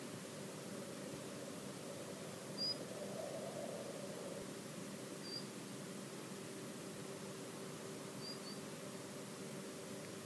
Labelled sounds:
Common Sandpiper (Actitis hypoleucos)
- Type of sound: nocturnal flight call
- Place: Home, Highland Council, Scotland, United Kingdom
- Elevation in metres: 70
- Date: 2020-05-08 23:30